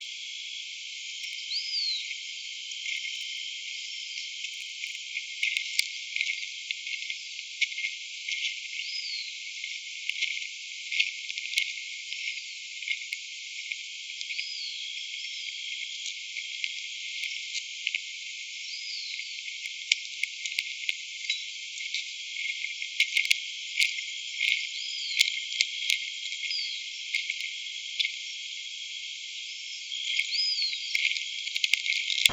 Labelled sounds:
White-tailed Nightjar (Hydropsalis cayennensis)
- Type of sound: song
- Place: 16 km w Barquisimeto, Venezuela
- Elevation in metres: 650
- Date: 2011-03-18 18:30